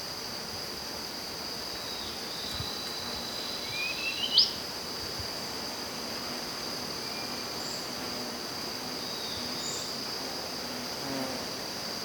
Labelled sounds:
Peruvian Tyrannulet (Zimmerius viridiflavus)
- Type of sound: song